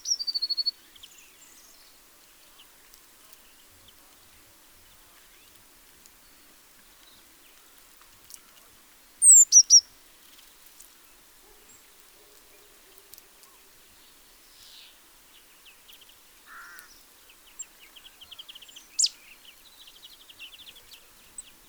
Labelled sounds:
Eurasian Blue Tit (Cyanistes caeruleus)
- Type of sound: song